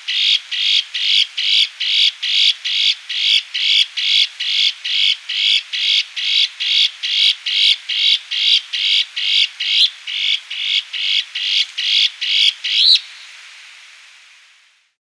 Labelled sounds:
Rufous-banded Miner (Geositta rufipennis)
- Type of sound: song